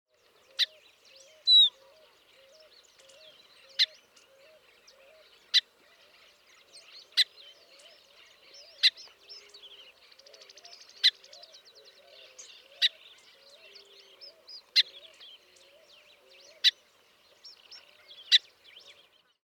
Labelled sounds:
Greyish Baywing (Agelaioides badius)
- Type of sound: call
- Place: Miramar east side, Córdoba, Argentina
- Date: 2013-10-27 11:00